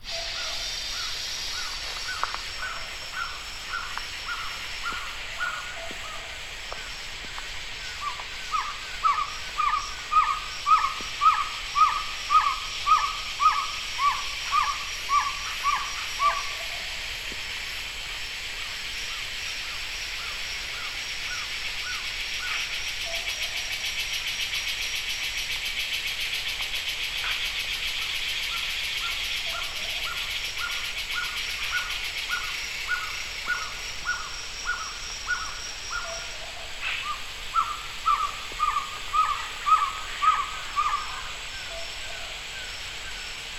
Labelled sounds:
Amazonian Trogon (Trogon ramonianus)
- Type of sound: song
- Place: Gareno Lodge, Napo, Ecuador
- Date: 2006-02-17 10:00
- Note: ID certainty 95%. (Archiv. tape 192 side B track 42 seq. A)